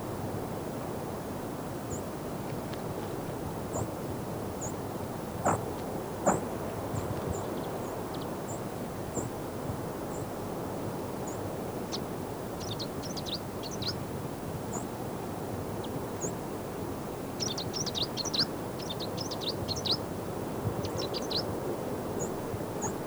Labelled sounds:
Giant Conebill (Conirostrum binghami)